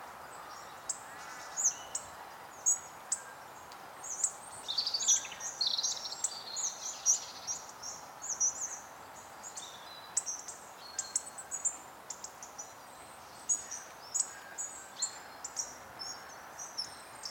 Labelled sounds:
Hawfinch (Coccothraustes coccothraustes)
- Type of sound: song
- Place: Arrondissement Antwerpen (near Kalmthout), Antwerpen, Vlaams Gewest, Belgium
- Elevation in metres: 20
- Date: 2022-02-11 11:00